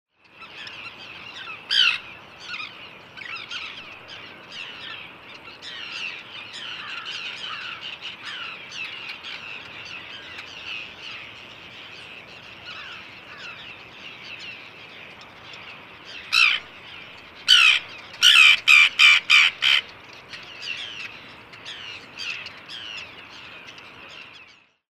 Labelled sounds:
Forster's Tern (Sterna forsteri)
- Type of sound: call
- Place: Bolsa Chica Ecological Preserve, Huntington Beach, Orange County, California, United States
- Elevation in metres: 0
- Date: 2015-04-07 07:16
- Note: one on boardwalk (over marsh) railing, tern colonies in area